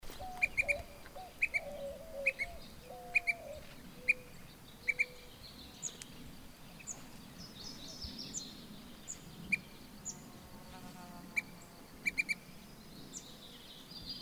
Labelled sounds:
Ash-throated Flycatcher (Myiarchus cinerascens)
- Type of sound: call
- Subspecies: cinerascens
- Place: San Simon Cienega, Cochise County, Arizona, United States
- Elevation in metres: 1100
- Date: 2012-07-28 07:52
- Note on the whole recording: 3rd recording of this family group, involving the adults and two or three fledged juveniles in fairly close proximity to each other, so generally some form of contact call and/or imprinting social life vocalizations; I probably messed up when labelling these 2nd vs. 3rd; in any case, there are six recordings of this group for gluttons for punishment, and I doubt exact order matters